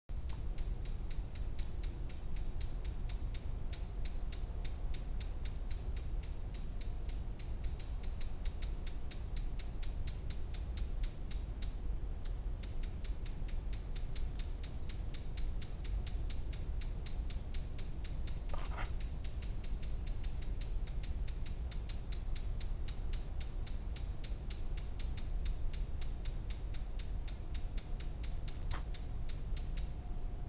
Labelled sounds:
Eurasian Blackcap (Sylvia atricapilla)
- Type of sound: alarm call
- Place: Dahme-Spreewald (near Heidesee), Brandenburg, Germany
- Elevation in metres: 40
- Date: 2013-08-29 09:25